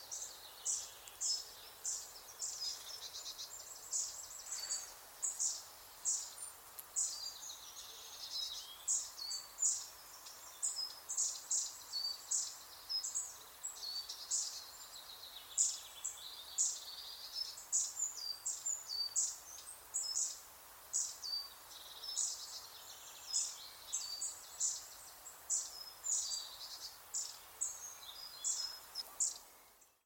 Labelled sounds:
Long-tailed Tit (Aegithalos caudatus)
- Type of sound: flight call